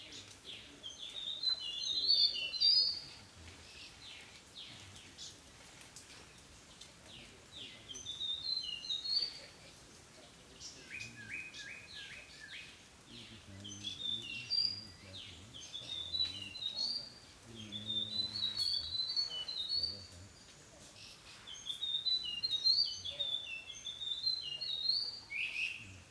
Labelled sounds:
Huet's Fulvetta (Alcippe hueti)
- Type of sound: song
- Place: Ming Feng boardwalk trail at Jianfengling, Hainan Sheng, China
- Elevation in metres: 950
- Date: 2023-03-13 10:00